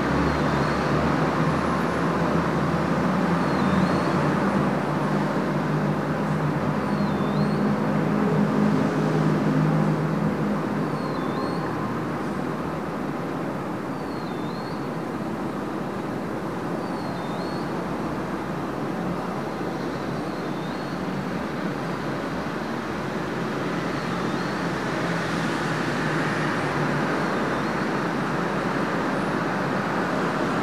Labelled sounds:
Band-winged Nightjar (Systellura longirostris)
- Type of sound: song